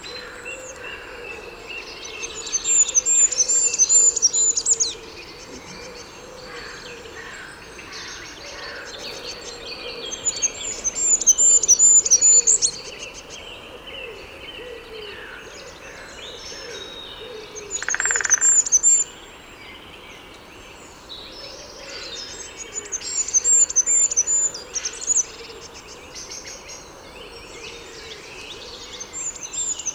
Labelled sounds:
Goldcrest (Regulus regulus)
- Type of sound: song